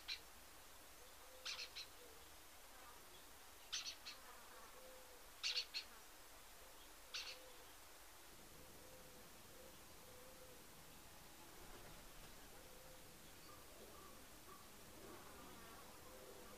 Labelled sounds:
Lesser Kestrel (Falco naumanni)